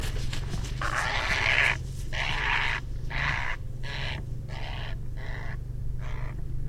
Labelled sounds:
Great Blue Heron (Ardea herodias)
- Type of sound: alarm call
- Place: Bahía de los Ángeles, Ensenada, Baja California, Mexico
- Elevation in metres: 0
- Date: 2016-10-20 08:00